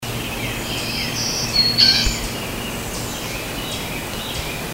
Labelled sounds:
Black-throated Green Warbler (Setophaga virens)
- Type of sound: song
- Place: Knoxville, Tennessee, United States
- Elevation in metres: 150
- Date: 2011-05-07
- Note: A distant bird, more of a record recording for the neighborhood